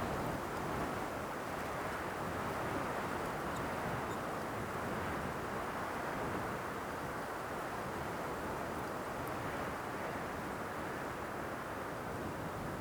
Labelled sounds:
African Desert Warbler (Curruca deserti)